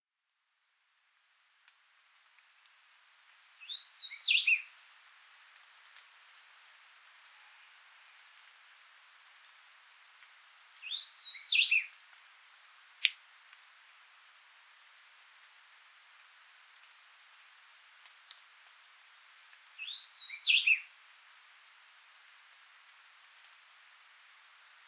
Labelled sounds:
Speckle-breasted Wren (Pheugopedius sclateri)
- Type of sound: song
- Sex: male
- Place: Hotel Tinamú Birding Nature Reserve, Colombia
- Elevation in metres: 1200
- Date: 2022-07-09 07:26